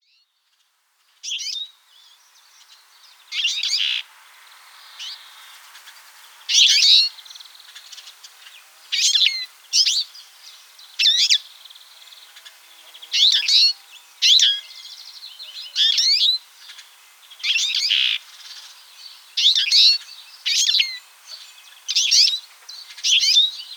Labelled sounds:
Twite (Linaria flavirostris)
- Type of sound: song
- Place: Træna, Nordland, Norway
- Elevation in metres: 0
- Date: 2015-05-23 06:00